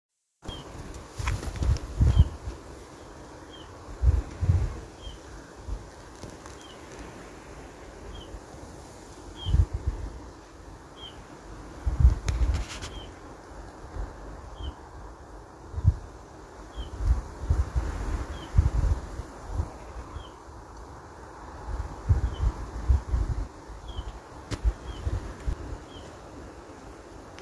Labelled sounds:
Eurasian Bullfinch (Pyrrhula pyrrhula)
- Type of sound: call
- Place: Brading Marsh (Embankment), Isle of Wight, England, United Kingdom
- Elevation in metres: 0
- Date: 2021-09-10 13:00